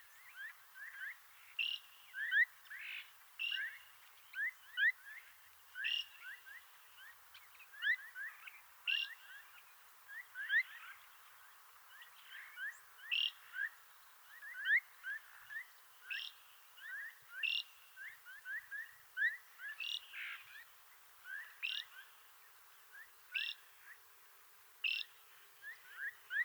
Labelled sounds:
Phainopepla (Phainopepla nitens)